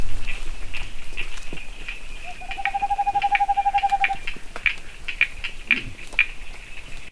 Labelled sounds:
Santa Marta Screech Owl (Megascops gilesi)
- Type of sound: song
- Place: RNA El Dorado, Sierra Nevada de Santa Marta, Magdalena., Colombia
- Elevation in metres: 2000
- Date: 2022-03-09 07:30